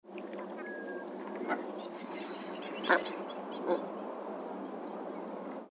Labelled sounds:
Brant Goose (Branta bernicla)
- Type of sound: flight call
- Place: Les Escoumins, La Haute-Côte-Nord, Québec, Canada
- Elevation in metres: 0
- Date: 2015-05-16 07:10
- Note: Habitat: rocky coastline, mud flats